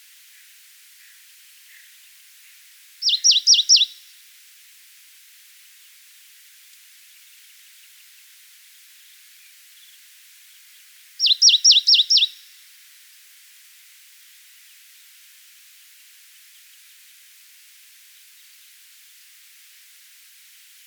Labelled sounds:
Dusky Warbler (Phylloscopus fuscatus)
- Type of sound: song